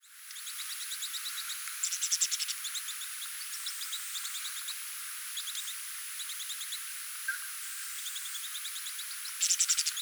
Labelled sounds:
Plain-mantled Tit-Spinetail (Leptasthenura aegithaloides)
- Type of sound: begging call, call, flight call
- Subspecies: aegithaloides
- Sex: female, male
- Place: Quebrada Perro Muerto, Santiago, Región Metropolitana, Chile
- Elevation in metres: 1700
- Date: 2017-07-30 11:30
- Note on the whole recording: The birds were foraging in the top of a tree singing these chat, meanwhile one of them chased one of them, Later one of them flew out and the other chased it singing the last part of the record